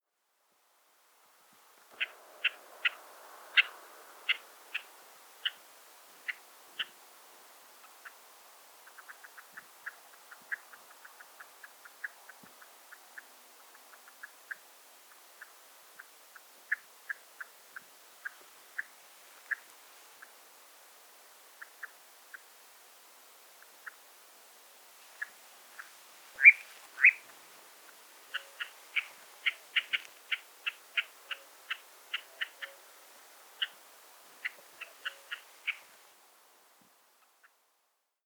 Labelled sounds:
European Nightjar (Caprimulgus europaeus)
- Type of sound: alarm call
- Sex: female
- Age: adult
- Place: Staatsheide, Netherlands
- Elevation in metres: 60
- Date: 2022-06-22 22:48